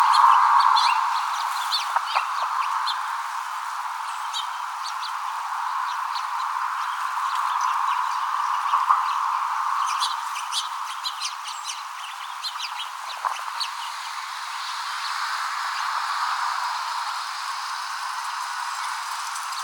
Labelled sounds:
House Finch (Haemorhous mexicanus)
- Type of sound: Zweew, call
- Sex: female
- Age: adult
- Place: Rahway, Union County, New Jersey, United States
- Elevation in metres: 10
- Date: 2021-02-25 08:00
- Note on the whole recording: Early Spring Courtship